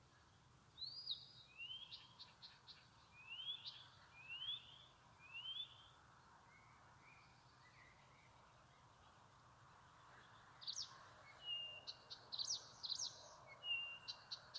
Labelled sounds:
Blyth's Reed Warbler (Acrocephalus dumetorum)
- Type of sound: song